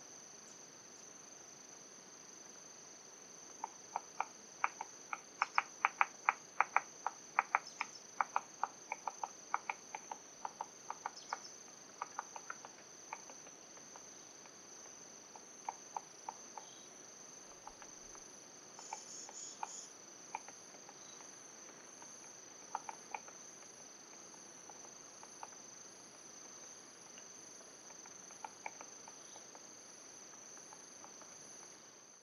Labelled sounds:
White-browed Piculet (Sasia ochracea)
- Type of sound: drumming